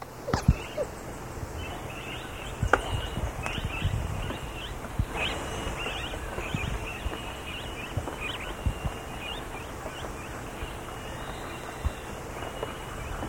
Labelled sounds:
Barred Parakeet (Bolborhynchus lineola)
- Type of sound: flight call, song
- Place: Sumaco, Camp 3, Provincia de Napo, Ecuador
- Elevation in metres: 2800
- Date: 2004-04-14 17:00